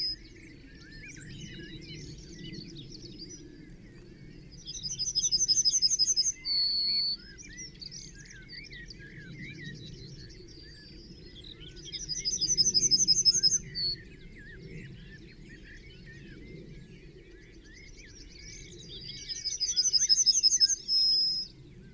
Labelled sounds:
Yellowhammer (Emberiza citrinella)